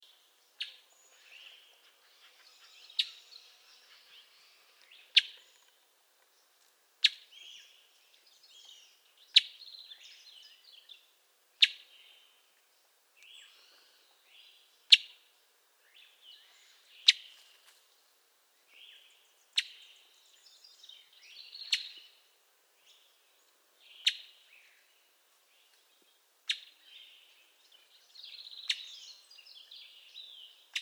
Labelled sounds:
Hepatic Tanager (Piranga hepatica)
- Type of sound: call
- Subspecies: hepatica
- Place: South Fork Cave Creek Canyon, Chiricahua Mountains, Cochise County, Arizona, United States
- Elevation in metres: 1600
- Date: 2020-07-12 07:54
- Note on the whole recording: not seen; calls